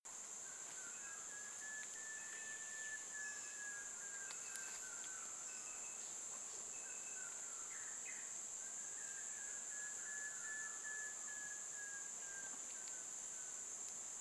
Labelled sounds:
Chocolate-backed Kingfisher (Halcyon badia)
- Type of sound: call, song
- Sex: male
- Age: adult
- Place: Lobeke National park, Petite Savana, platform, Cameroon
- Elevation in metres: 420
- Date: 2019-03-14 10:00
- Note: I heard several males , probably vocalizing from forest interior maybe on canopy?, but relatively close to the platform